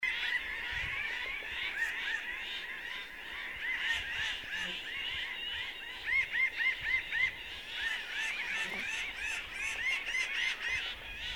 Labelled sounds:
Pinyon Jay (Gymnorhinus cyanocephalus)
- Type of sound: call
- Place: La Corona Arriba, Sierra San Pedro Martir, Baja California, Mexico
- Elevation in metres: 2400
- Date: 2001-06-16
- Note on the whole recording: flock includes many juveniles